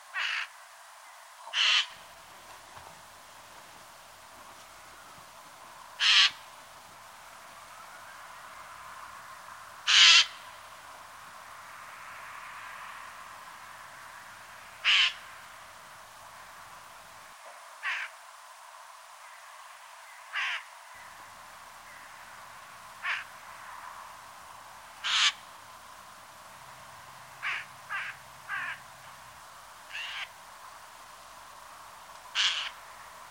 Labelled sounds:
Eurasian Jay (Garrulus glandarius)
- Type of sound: call
- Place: Straumsbukta SNI, Norway
- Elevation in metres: 50
- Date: 2012-10-07 13:00